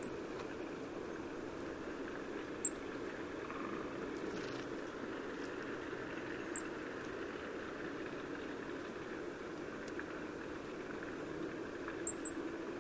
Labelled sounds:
Goldcrest (Regulus regulus)
- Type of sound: call